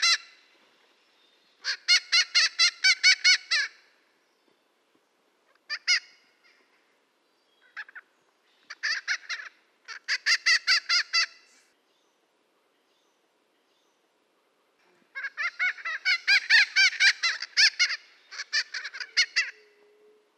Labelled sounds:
Thick-billed Parrot (Rhynchopsitta pachyrhyncha)
- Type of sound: call